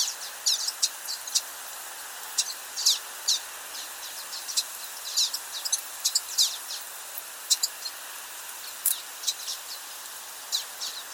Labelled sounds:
Common Waxbill (Estrilda astrild)
- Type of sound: call